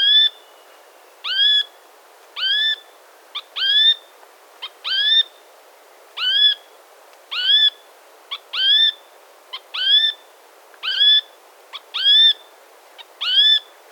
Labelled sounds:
Rufous Spinetail (Synallaxis unirufa)
- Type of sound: song